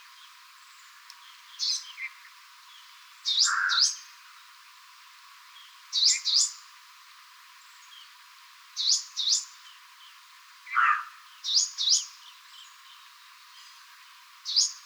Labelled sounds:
Purple Sunbird (Cinnyris asiaticus)